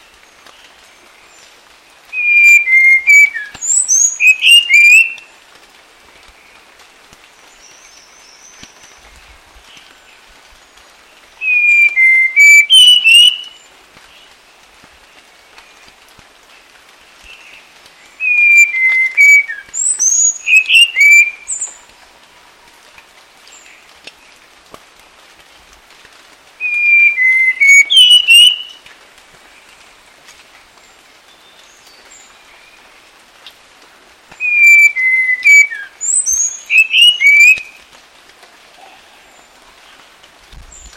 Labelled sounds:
Spot-winged Thrush (Geokichla spiloptera)
- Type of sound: song